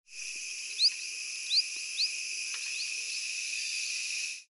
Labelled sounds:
Orange Minivet (Pericrocotus flammeus)
- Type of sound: call
- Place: Thattekad Bird Sanctuary--Urulanthanni, Idukki County, Kerala, India
- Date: 2017-04-11 9:00